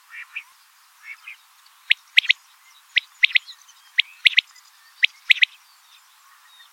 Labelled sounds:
Common Quail (Coturnix coturnix)
- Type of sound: song
- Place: Bloemendaal, Bloemendaal, North Holland, Netherlands
- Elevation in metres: 10
- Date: 2014-05-25 14:00